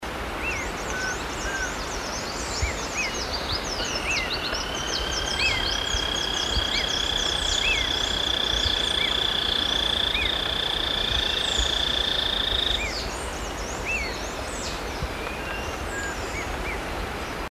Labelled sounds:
Spillmann's Tapaculo (Scytalopus spillmanni)
- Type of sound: song
- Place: Morona-Santiago: PN Sangay, Ecuador
- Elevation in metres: 2635
- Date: 2006-09-11 05:55